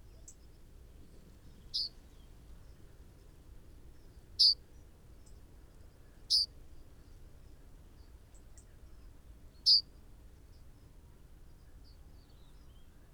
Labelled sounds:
Yellowhammer (Emberiza citrinella)
- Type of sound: call